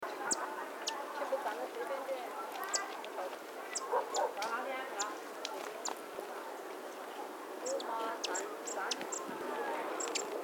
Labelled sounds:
Black-throated Bushtit (Aegithalos concinnus)
- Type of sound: call, calls of a foraging pair
- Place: Sapa Botanical Gardens, Vietnam
- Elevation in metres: 1200
- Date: 2011-02-23 12:36